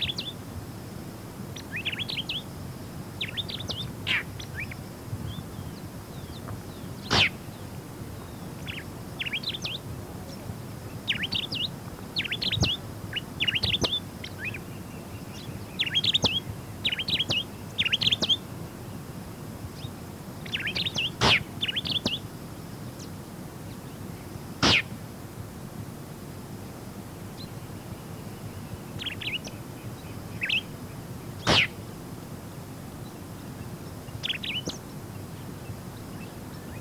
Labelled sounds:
Superciliated Wren (Cantorchilus superciliaris)
- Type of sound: song